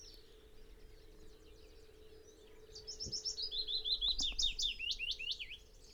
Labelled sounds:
Willow Warbler (Phylloscopus trochilus)
- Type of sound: song
- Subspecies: trochilus
- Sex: male
- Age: adult
- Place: Ryedale District (near West Lutton), North Yorkshire, England, United Kingdom
- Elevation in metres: 90
- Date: 0202-05-07 07:39